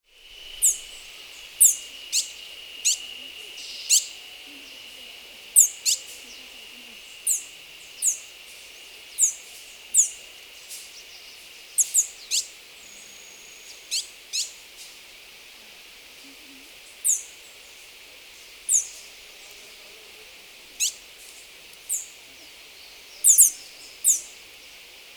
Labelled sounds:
Green-headed Tanager (Tangara seledon)
- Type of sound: call, song
- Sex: female, male
- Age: adult
- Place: Tijuca National Park, Rio de Janeiro, RJ, Brazil
- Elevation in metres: 600
- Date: 2020-09-04 11:20
- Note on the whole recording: Pequeno bando pousado em uma palmeira-juçara, vocalizando espontaneamente